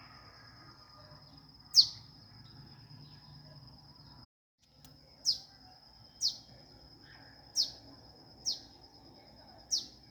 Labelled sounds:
Yellow Bishop (Euplectes capensis)
- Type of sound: call